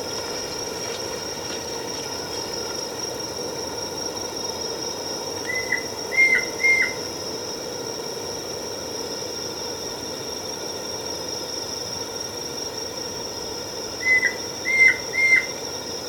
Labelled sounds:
White-bellied Antpitta (Grallaria hypoleuca)